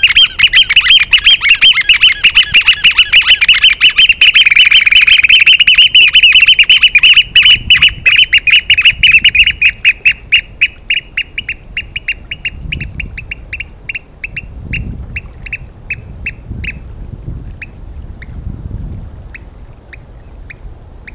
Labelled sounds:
Eurasian Oystercatcher (Haematopus ostralegus)
- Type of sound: duet